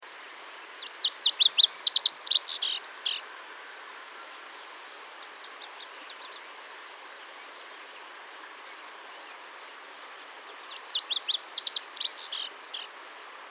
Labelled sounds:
Lazuli Bunting (Passerina amoena)
- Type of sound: song
- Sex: male
- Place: Mix Canyon, Solano County, California, United States
- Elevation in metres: 600
- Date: 2023-05-19 09:15